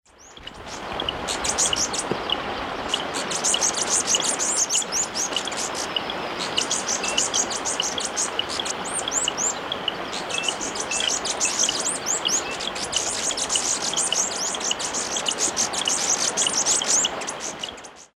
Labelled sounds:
Viridian Metaltail (Metallura williami)
- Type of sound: call
- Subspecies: atrigularis
- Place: Azuay: upper Gualaceo-Limón road, Ecuador
- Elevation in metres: 3300